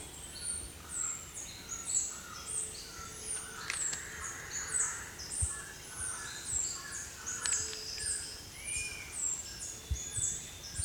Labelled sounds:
Sierra Nevada Brushfinch (Arremon basilicus)
- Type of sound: song